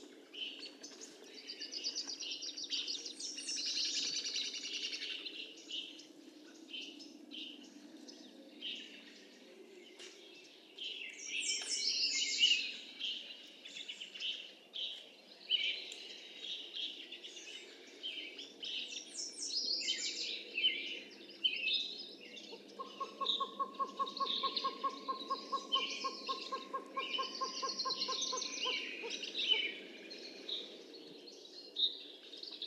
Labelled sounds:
Greater Roadrunner (Geococcyx californianus)
- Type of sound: female song